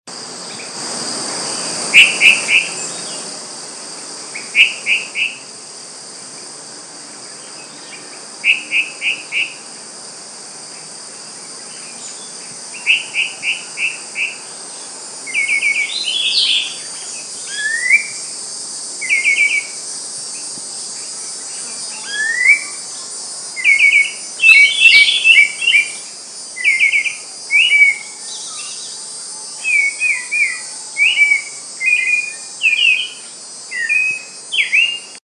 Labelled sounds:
White-throated Thrush (Turdus assimilis)
- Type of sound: call, song
- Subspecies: cnephosus
- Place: La Finca Suiza, Fortuna NP, Chiriqui, Panama., Panama
- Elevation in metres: 1500
- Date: 2010-04-15
- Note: Same bird as XC83110 - responding to playback